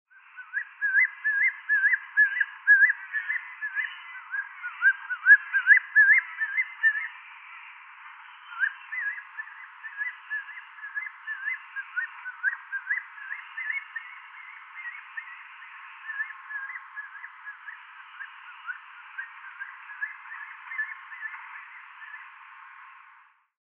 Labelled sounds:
Crowned Eagle (Stephanoaetus coronatus)